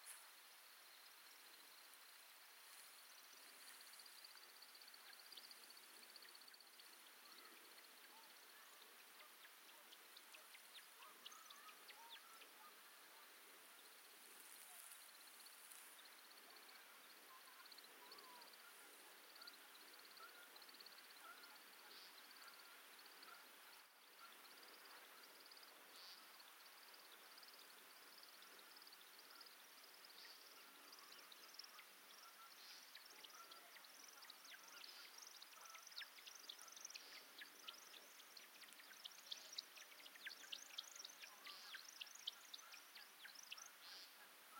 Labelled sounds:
American Woodcock (Scolopax minor)